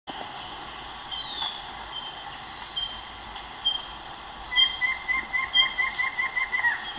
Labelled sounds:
Plain-winged Antshrike (Thamnophilus schistaceus)
- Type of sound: song
- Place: Tahuayo Lodge, Loreto, Peru
- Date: 2002-08-17